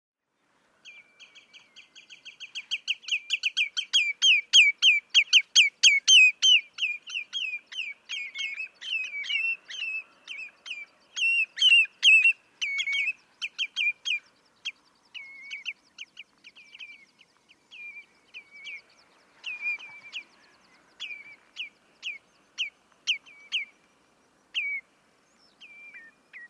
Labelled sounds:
Common Redshank (Tringa totanus)
- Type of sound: alarm call, call, flight call
- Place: Saeftinghe, Zeeland, Netherlands
- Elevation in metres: 0
- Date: 2021-06-16 06:30